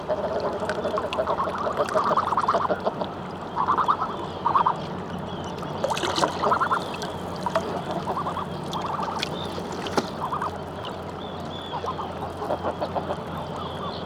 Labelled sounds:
Common Eider (Somateria mollissima)
- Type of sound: begging call, call
- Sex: female
- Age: juvenile
- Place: Jökulsárlón, Iceland
- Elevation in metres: 0
- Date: 2018-08-08 06:00